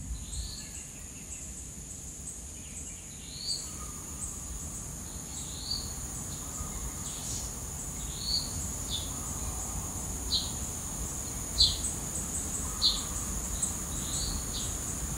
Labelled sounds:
Dark-necked Tailorbird (Orthotomus atrogularis)
- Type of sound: song
- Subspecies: atrogularis
- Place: Stapok area of Batu Kawa, Bahagian Kuching, Sarawak, Malaysia
- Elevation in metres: 20
- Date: 2018-11-20 07:04
- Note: Bird(or birds) was calling from dense secondary undergrowth(usual). This recording was unmodified